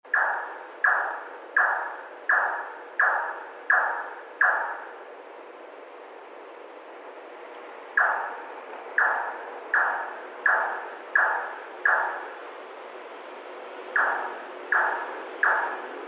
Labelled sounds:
Large-tailed Nightjar (Caprimulgus macrurus)
- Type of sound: song?
- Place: National University of Singapore, Singapore
- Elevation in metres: 25
- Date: 2020-02-23 20:00
- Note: First bout of call is not the full length of the call (could not record the first few notes). Recorded at an urban area and there are echos from buildings